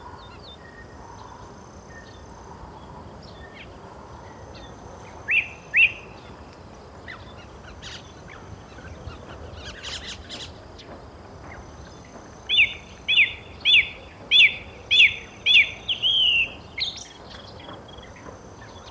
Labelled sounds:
White-collared Blackbird (Turdus albocinctus)
- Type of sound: song